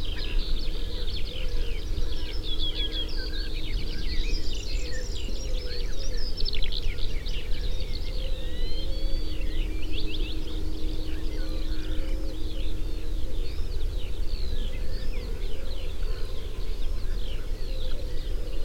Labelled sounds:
Common Quail (Coturnix coturnix)
- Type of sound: call